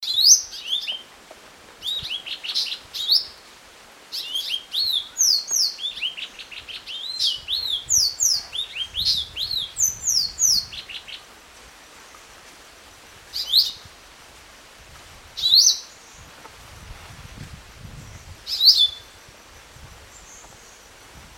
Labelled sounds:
Principe Seedeater (Crithagra rufobrunnea)
- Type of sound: song
- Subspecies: thomensis
- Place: Bom Successo, Sao Tome
- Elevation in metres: 1200
- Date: 2016-08-01 07:00